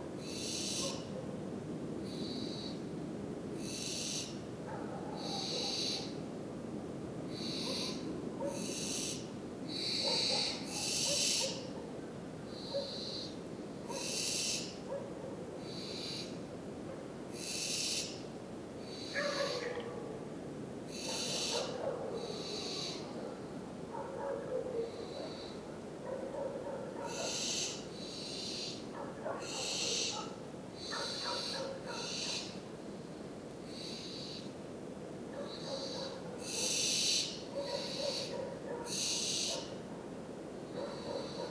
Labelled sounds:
Western Barn Owl (Tyto alba)